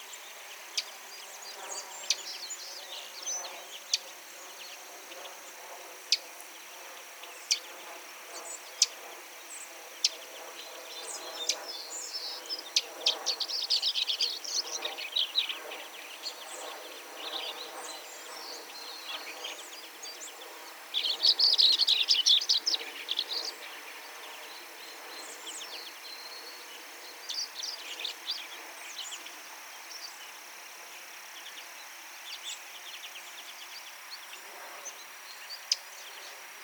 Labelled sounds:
Lincoln's Sparrow (Melospiza lincolnii)